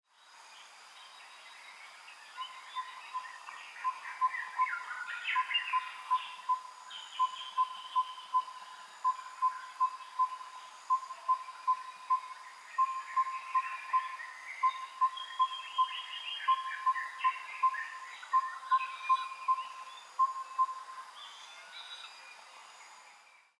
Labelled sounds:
Yellow-rumped Tinkerbird (Pogoniulus bilineatus)
- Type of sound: song
- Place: The Neck, Bwindi NP, Kinkiizi, Kanungu, Western Region, Uganda
- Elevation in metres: 1500
- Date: 2015-02-28 15:53
- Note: Presumably same individual as in XC241832. Habitat: primary evergreen forest